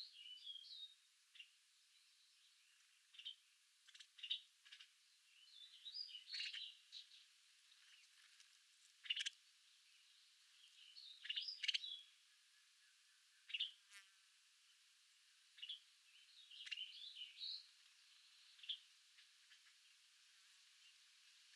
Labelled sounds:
Audubon's Warbler (Setophaga auduboni)
- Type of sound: song